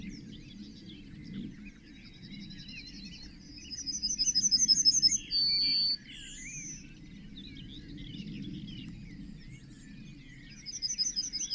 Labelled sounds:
Yellowhammer (Emberiza citrinella)
- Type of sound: call, song
- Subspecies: citrinella
- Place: Ryedale District, (near Helperthorpe), North Yorkshire, England, United Kingdom
- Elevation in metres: 80
- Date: 2019-06-24 04:43
- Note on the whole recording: Yellowhammer call ... song ... not filtered ... lavalier mics clipped to bush ... background noise ... taken from extended recording